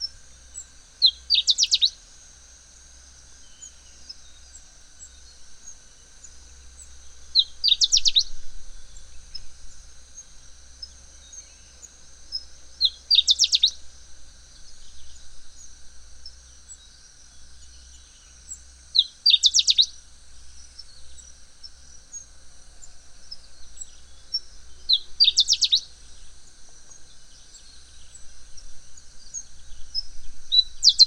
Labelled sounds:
Pale-footed Bush Warbler (Urosphena pallidipes)
- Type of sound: song
- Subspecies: laurentei
- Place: Nonggang Natural Reserve, Guangxi, China
- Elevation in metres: 240
- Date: 2017-05-05 10:30